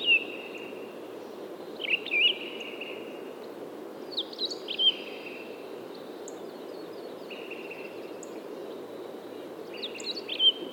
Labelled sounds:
Townsend's Solitaire (Myadestes townsendi)